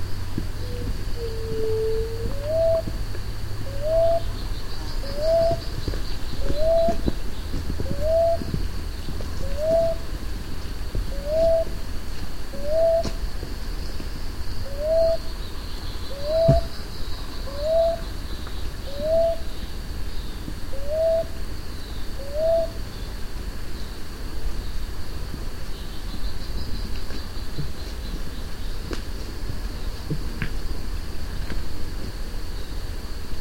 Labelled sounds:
Common Ground Dove (Columbina passerina)
- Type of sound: call